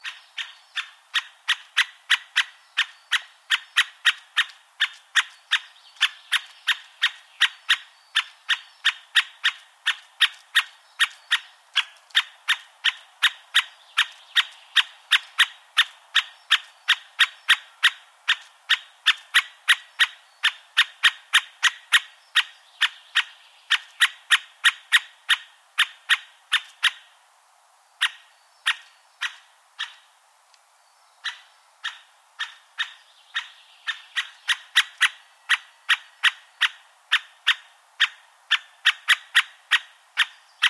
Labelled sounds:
Eurasian Three-toed Woodpecker (Picoides tridactylus)
- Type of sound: alarm call
- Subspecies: alpinus
- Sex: male
- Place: Habkern, Interlaken District, Canton of Bern, Switzerland
- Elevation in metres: 1300
- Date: 2016-06-27 09:45
- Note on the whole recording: Subalpine coniferous (pine & spruce) forest